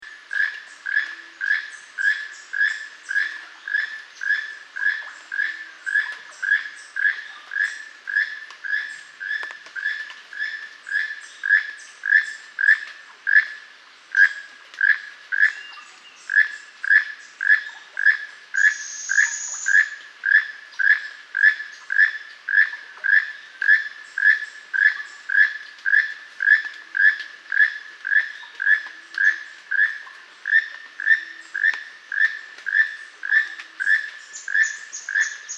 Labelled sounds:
Keel-billed Toucan (Ramphastos sulfuratus)